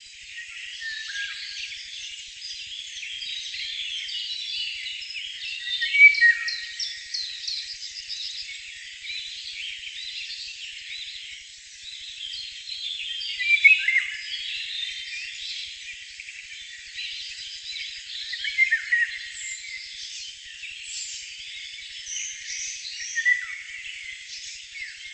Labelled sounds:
Eurasian Golden Oriole (Oriolus oriolus)
- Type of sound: song
- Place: Biosphärenreservat Spreewald (near Alt Zauche-Wußwerk), Brandenburg, Germany
- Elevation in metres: 50
- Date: 2013-05-20 06:30